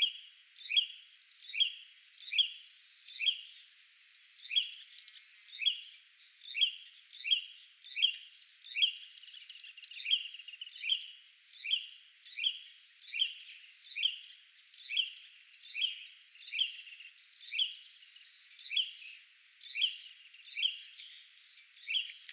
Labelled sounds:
Hutton's Vireo (Vireo huttoni)
- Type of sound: song